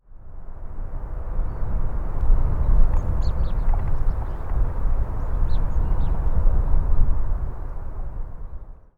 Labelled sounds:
Richard's Pipit (Anthus richardi)
- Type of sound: flight call
- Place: Filey, North Yorkshire, United Kingdom
- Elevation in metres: 50
- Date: 2022-01-21 11:30